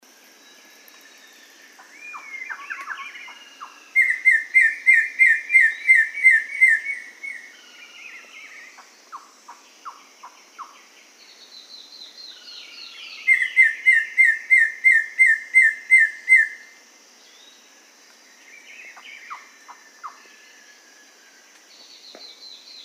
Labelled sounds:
Goeldi's Antbird (Percnostola goeldii)
- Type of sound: song
- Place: Ramal do Noca, Rio Branco, Acre, Brazil
- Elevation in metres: 200
- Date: 2015-07-16 06:12
- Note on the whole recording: Filtered below 220 Hz